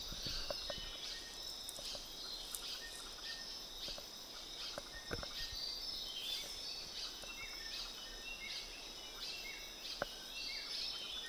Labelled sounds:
Song Wren (Cyphorhinus phaeocephalus)
- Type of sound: song
- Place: TCU Research Station, Costa Rica
- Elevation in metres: 700
- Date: 2011-05-21 06:20
- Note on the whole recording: primary forest, unseen, you can hear me incorrectly speculate the Id initially before getting it right later. Did not want to cut anything though to keep the whole song together